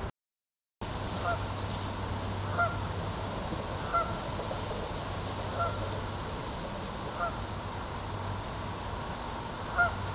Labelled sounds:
Canada Goose (Branta canadensis)